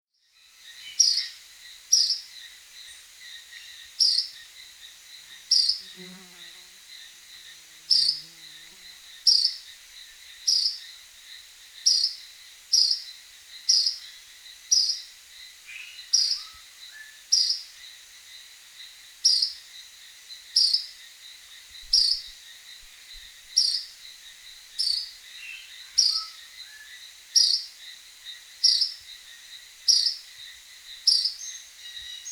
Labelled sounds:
Spotted Tody-Flycatcher (Todirostrum maculatum)